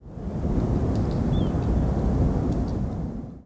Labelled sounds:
Little Ringed Plover (Charadrius dubius)
- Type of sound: nocturnal flight call
- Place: Tarnos, Landes, Nouvelle-Aquitaine, France
- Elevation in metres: 40
- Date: 2020-03-20 04:53
- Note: Filters used : amplify : 15dB, fade in, fade out